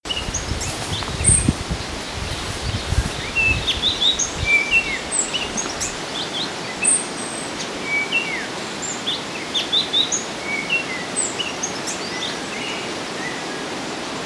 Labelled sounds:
Orange Ground Thrush (Geokichla gurneyi)
- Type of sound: song
- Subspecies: gurneyi
- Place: Amahlathi Local Municipality (near Stutterheim), Amatole, Eastern Cape, South Africa
- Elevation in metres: 950
- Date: 2015-06-28 10:00
- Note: Song given from canopy of indigenous forest in response to playback. The habitat was a steep incised valley near a small waterfall. Weather incredibly windy on the day